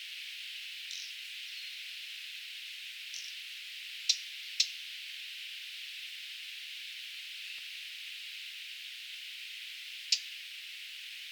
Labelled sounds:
Lesser Whitethroat (Curruca curruca)
- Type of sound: call
- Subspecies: blythi
- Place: Baikal Ringing Station, Tankhoy, Irkutsk, Russian Federation
- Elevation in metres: 440
- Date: 2018-05-19 12:16